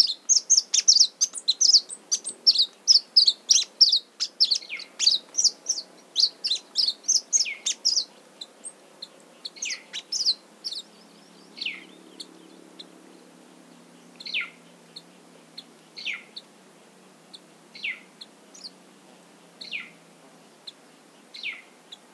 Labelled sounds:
Glossy Flowerpiercer (Diglossa lafresnayii)